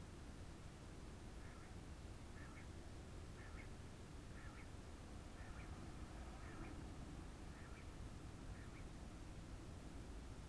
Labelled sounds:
Common Quail (Coturnix coturnix)
- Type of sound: nocturnal flight call
- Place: Leno, Provincia di Brescia, Lombardia, Italy
- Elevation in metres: 70
- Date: 2021-05-04 01:00